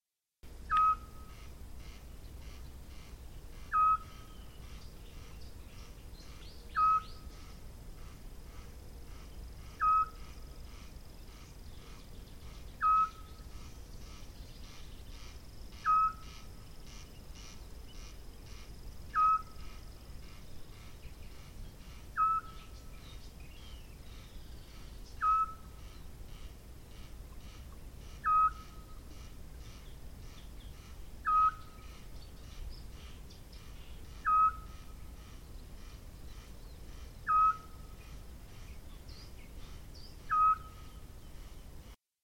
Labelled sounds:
Eurasian Scops Owl (Otus scops)
- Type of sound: song
- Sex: male
- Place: Garmisch-Partenkirchen (near Murnau), Oberbayern, Bayern, Germany
- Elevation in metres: 600
- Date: 2013-06-07 00:30